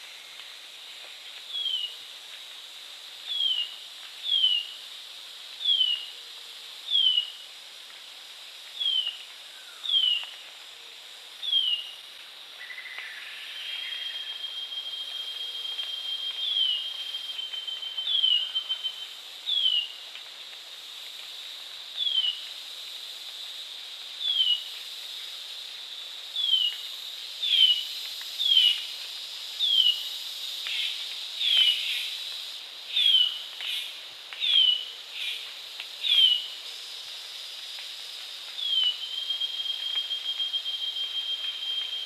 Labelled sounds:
Alagoas Antwren (Myrmotherula snowi)
- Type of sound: song